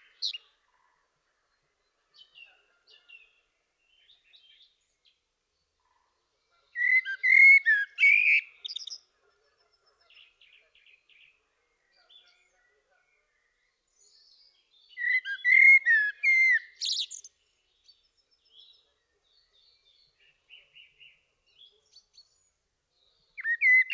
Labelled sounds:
Common Blackbird (Turdus merula)
- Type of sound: song